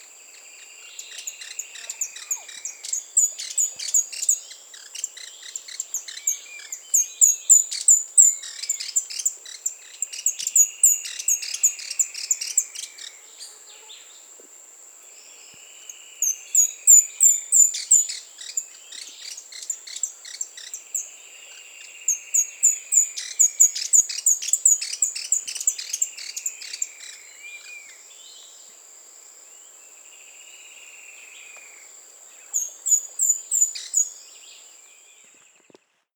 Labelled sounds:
Speckled Spinetail (Cranioleuca gutturata)
- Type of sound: song
- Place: Reserva Natural Palmarí, Rio Javarí, AM, Brazil
- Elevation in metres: 80
- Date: 2020-10-16 09:30